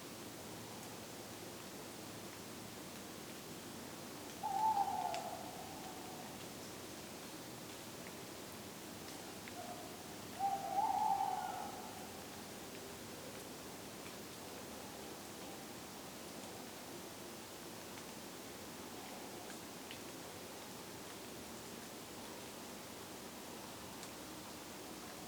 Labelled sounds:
Tawny Owl (Strix aluco)
- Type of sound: song